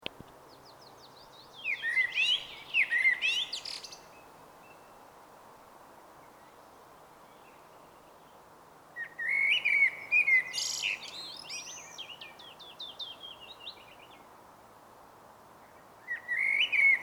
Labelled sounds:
Common Blackbird (Turdus merula)
- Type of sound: Song
- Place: Järvenpää, Lippumäki, Finland
- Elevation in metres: 49
- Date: 2011-05-22